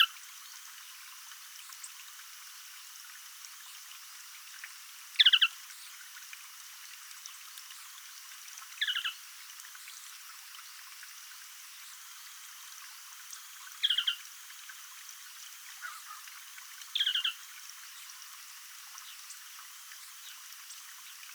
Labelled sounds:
Magellanic Tapaculo (Scytalopus magellanicus)
- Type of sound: song